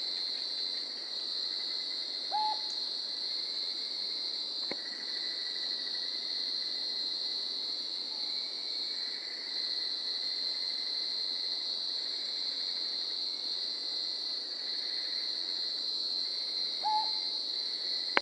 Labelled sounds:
Sunda Scops Owl (Otus lempiji)
- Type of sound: call